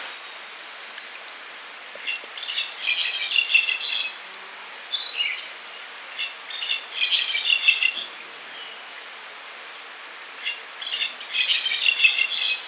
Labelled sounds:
Brown-backed Solitaire (Myadestes occidentalis)
- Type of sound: song
- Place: Km 260 on Hwy 16 to Yecora, Sonora, Mexico
- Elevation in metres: 1700
- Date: 2015-08-15 08:40